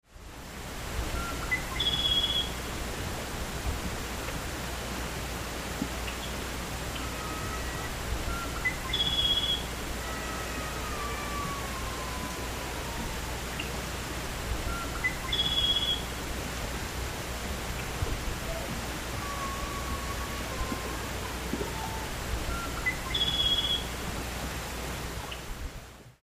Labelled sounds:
Red-winged Blackbird (Agelaius phoeniceus)
- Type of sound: song
- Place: Lamanai Outpost Lodge, Belize
- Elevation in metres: 7
- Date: 2011-04-03
- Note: Infant crying in background